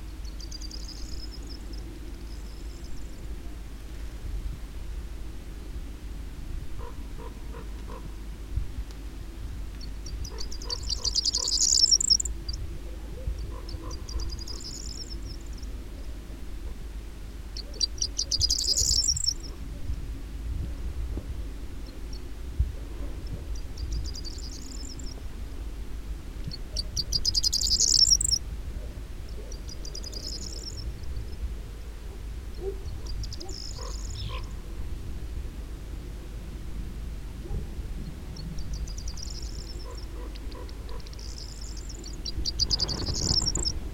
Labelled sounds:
Corn Bunting (Emberiza calandra)